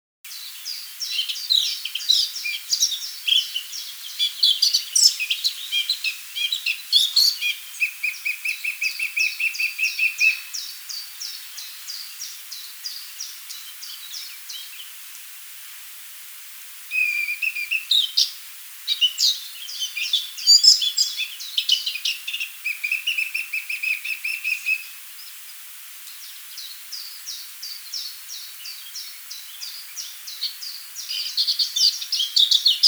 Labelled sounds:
Eurasian Blackcap (Sylvia atricapilla)
- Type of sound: song, with an until now never heard very special motive
- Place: Emmetten, Nidwalden, Nidwalden, Switzerland
- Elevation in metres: 850
- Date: 2015-04-24 08:47